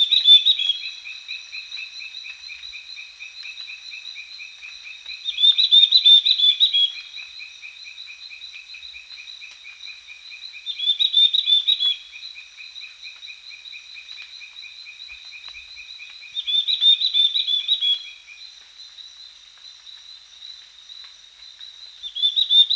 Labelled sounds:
Ferruginous-backed Antbird (Myrmoderus ferrugineus)
- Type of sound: song